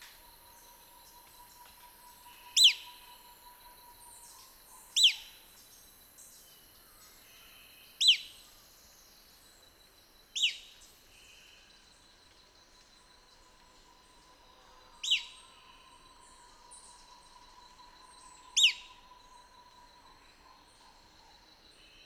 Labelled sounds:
Yellow-throated Spadebill (Platyrinchus flavigularis)